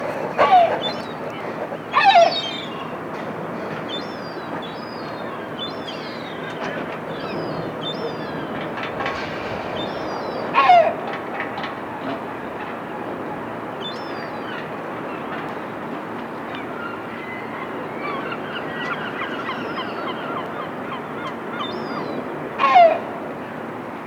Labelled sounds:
Great Black-backed Gull (Larus marinus)
- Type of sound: call
- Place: Howth Port (near Dublin), Fingal, County Dublin, Ireland
- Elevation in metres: 0
- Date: 2017-01-24 09:00
- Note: 4 single calls "cow" of an adult bird given while seated